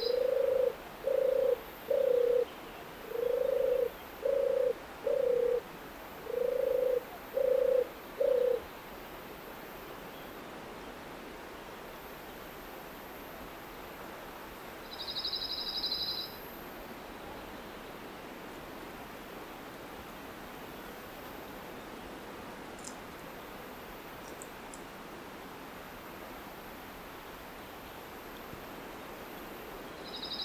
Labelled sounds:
European Turtle Dove (Streptopelia turtur)
- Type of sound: song